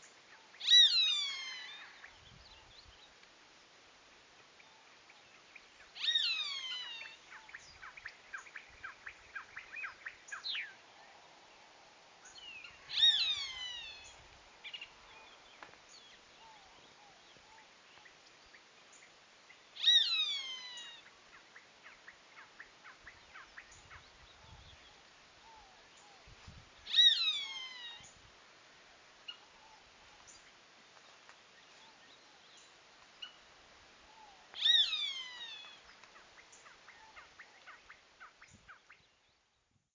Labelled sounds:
Roadside Hawk (Rupornis magnirostris)
- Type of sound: call